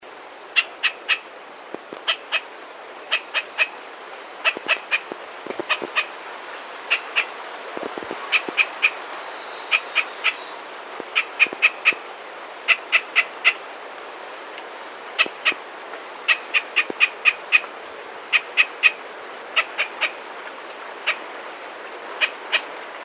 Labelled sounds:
Cabanis's Spinetail (Synallaxis cabanisi)
- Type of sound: song
- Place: Amazonia Lodge, Alto Madre de Dios, Peru
- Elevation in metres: 500
- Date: 2003-05-26 11:00